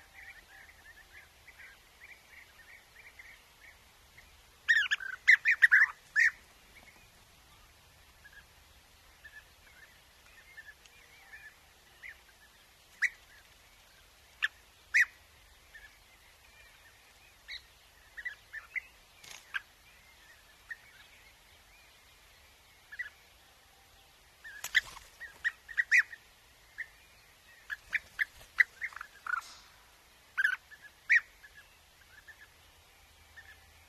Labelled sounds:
European Bee-eater (Merops apiaster)